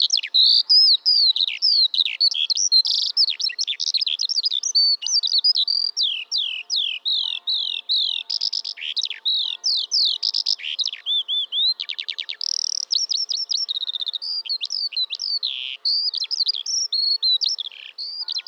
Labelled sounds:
Eurasian Skylark (Alauda arvensis)
- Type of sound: song